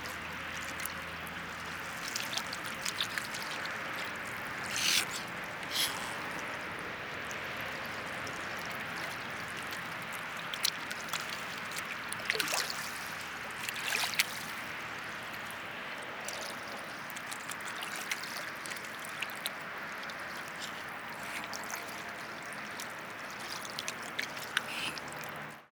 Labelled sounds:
Mute Swan (Cygnus olor)
- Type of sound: call